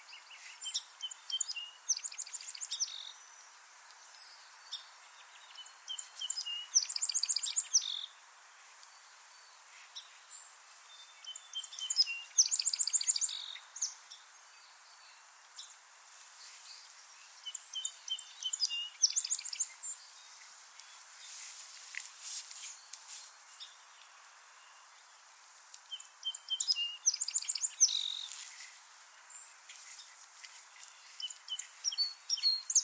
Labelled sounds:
Song Sparrow (Melospiza melodia)